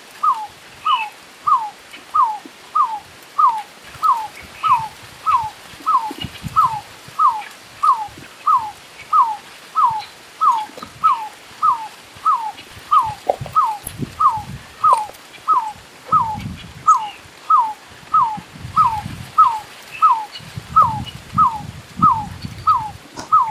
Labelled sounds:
Long-tailed Ground Dove (Uropelia campestris)
- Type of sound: song
- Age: adult
- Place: Santa Rita do Novo Destino, Goiás, Chácara Jayrson, Brazil
- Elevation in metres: 500
- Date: 2020-06-25 10:34